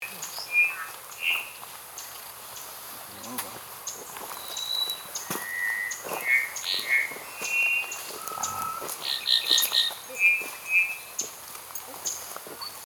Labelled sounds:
Cuban Solitaire (Myadestes elisabeth)
- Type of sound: song
- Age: adult
- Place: Vinales, Vinales, Pinar del Rio, Cuba
- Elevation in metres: 110
- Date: 2023-01-16 08:00
- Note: About 10m away on vegetation on walls of limestone cliffs